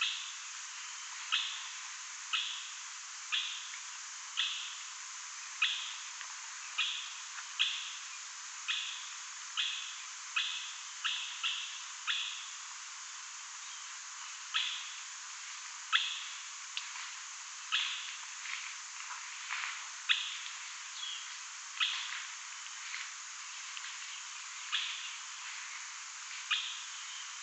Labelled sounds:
African Goshawk (Accipiter tachiro)